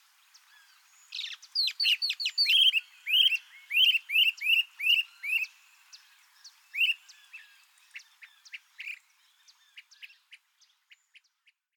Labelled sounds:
Brown-crested Flycatcher (Myiarchus tyrannulus)
- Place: La Ensenada Lodge, Puntarenas, Costa Rica
- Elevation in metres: 20
- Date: 2022-04-23 06:30